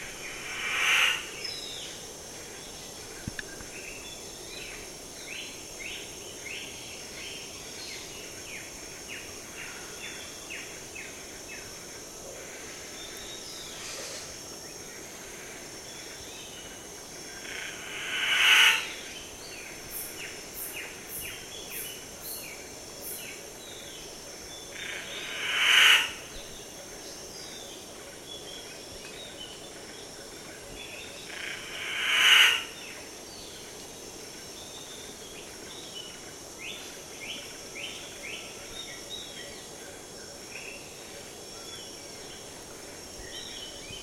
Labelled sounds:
Bornean Black Magpie (Platysmurus aterrimus)
- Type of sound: call
- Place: Danum Valley Field Centre, Danum Valley, Sabah, Borneo, Malaysia
- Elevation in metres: 160
- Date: 2015-08-18 16:00
- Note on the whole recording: Sometimes considered to be a full species Bornean Black Magpie P. aterrimus